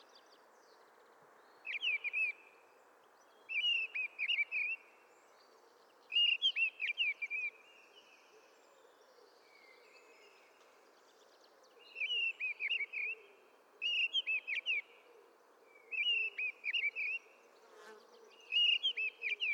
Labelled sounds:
Mistle Thrush (Turdus viscivorus)
- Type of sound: song
- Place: Farsid (near Rostellan), Cork, County Cork, Ireland
- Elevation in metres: 10
- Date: 2022-04-03 17:00